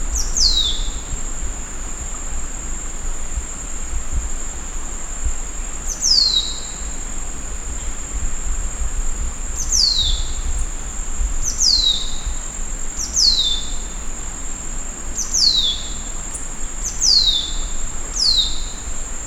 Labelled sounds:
White-throated Shrike-Tanager (Lanio leucothorax)
- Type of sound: song